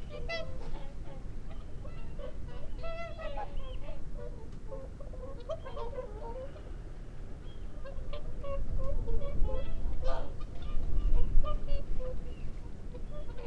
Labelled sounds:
Whooper Swan (Cygnus cygnus)